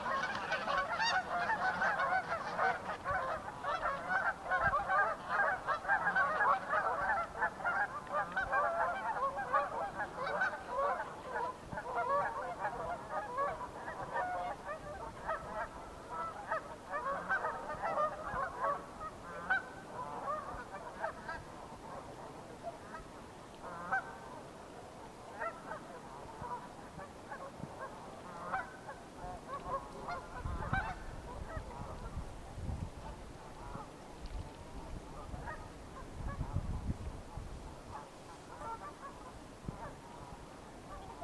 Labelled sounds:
Canada Goose (Branta canadensis)
- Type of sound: call